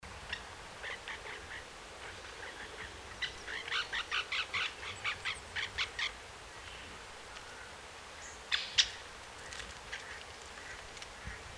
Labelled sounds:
Great Spotted Woodpecker (Dendrocopos major)
- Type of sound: alarm call
- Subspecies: pinetorum
- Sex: male
- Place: Łomianki (near Łomianki Dolne), Warsaw West County, Masovian Voivodeship, Poland
- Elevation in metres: 80
- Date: 2013-04-11 15:00